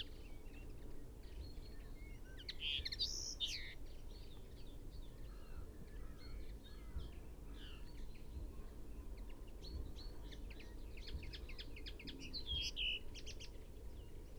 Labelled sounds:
Common Linnet (Linaria cannabina)